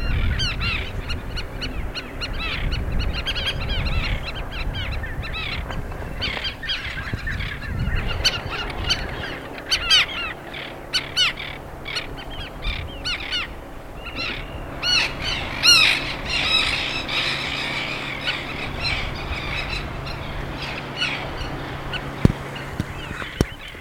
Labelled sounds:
Antarctic Tern (Sterna vittata)